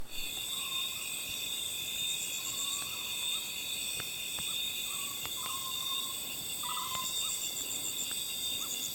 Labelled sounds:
African Scops Owl (Otus senegalensis)
- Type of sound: song
- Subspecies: senegalensis
- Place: Shai Hills Reserve, Ghana
- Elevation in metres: 30
- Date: 2021-11-13 21:00